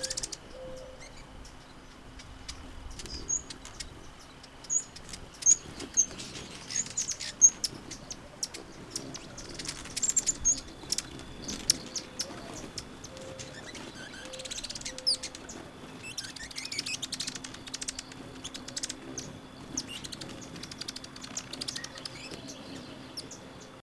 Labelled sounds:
Rivoli's Hummingbird (Eugenes fulgens)
- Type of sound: call